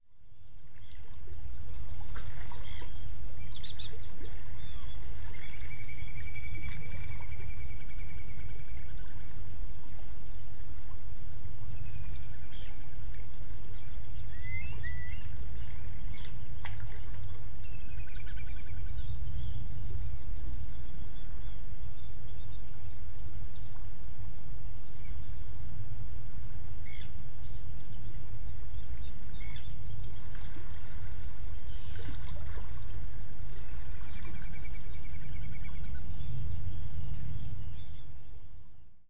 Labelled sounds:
Eurasian Whimbrel (Numenius phaeopus)
- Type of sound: call, flight call
- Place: Robertsfors Ö, Robertsfors Municipality, Västerbottens län, Sweden
- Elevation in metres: 0
- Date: 2022-07-17 21:30